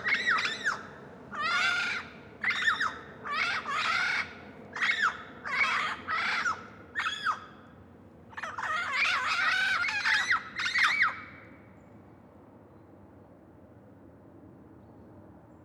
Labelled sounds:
Yellow-headed Amazon (Amazona oratrix)
- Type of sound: call